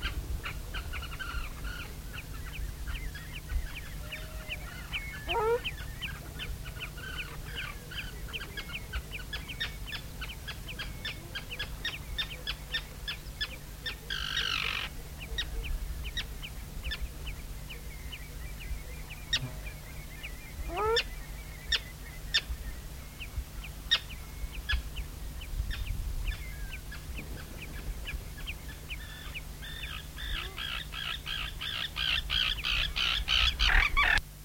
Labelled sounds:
Common Tern (Sterna hirundo)
- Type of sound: call